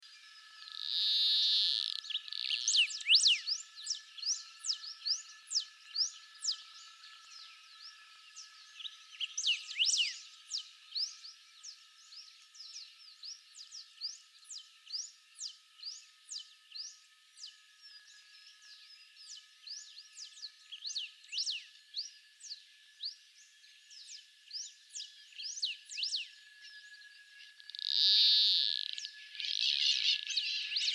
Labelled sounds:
White-tipped Plantcutter (Phytotoma rutila)
- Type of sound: song
- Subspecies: angustirostris
- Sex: male
- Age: adult
- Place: Reserva Paraba Frente Roja (Armonia), Departamento de Cochabamba, Bolivia
- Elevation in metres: 1500
- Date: 2021-11-22 05:20
- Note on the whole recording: two songs, then took off; interval shortened for more after 0:36; at start, singing from top of 6-7m small trees